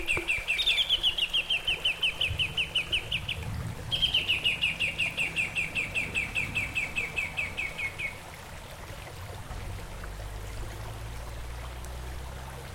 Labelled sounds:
Caribbean Hornero (Furnarius longirostris)
- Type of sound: song
- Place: Distracción, La Guajira, Colombia
- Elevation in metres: 240
- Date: 2016-06-29 09:30
- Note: two individuals were heard on arid scrub. Recording distcance was 8 meters